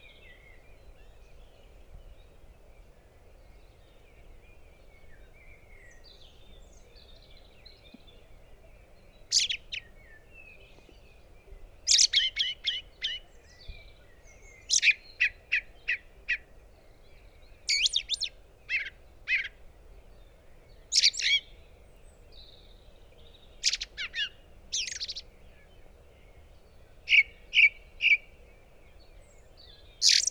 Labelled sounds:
Ring Ouzel (Turdus torquatus)
- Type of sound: song